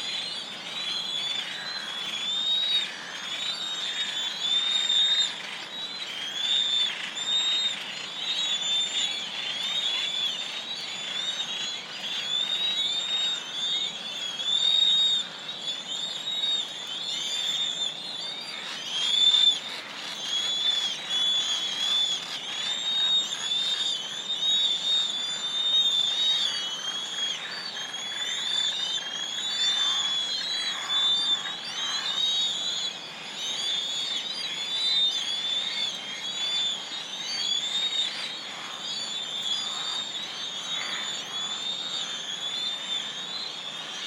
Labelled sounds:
Lesser Noddy (Anous tenuirostris)